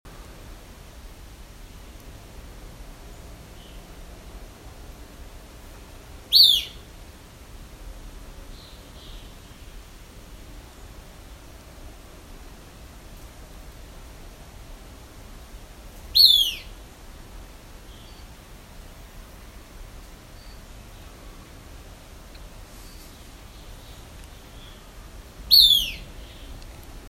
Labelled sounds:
Caribbean Elaenia (Elaenia martinica)
- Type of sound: call
- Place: La Trinité, La Trinité, France
- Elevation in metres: 20
- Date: 2019-02-20 08:00
- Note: A quite clean recording of three calls from a Caribbean Elaenia on the Short Mangrove Loop Trail at Chateau Dubuc in Martinique. Bird initially popped up in response to "pwishing," and was correspondingly agitated